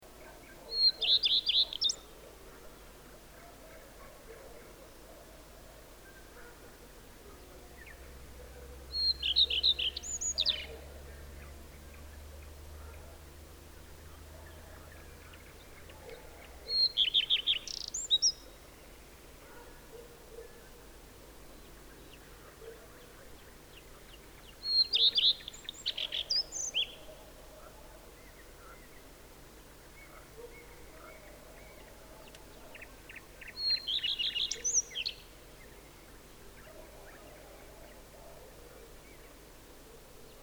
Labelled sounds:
Common Redstart (Phoenicurus phoenicurus)
- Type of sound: song
- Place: Barraks village (Koszarówka koło Grajewa), Poland
- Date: 2012-05-06 01:35
- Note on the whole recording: Night song